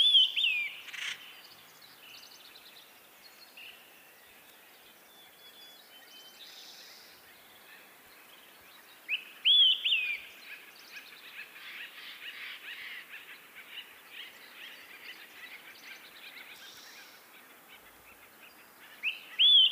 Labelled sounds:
Olive-sided Flycatcher (Contopus cooperi)
- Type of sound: song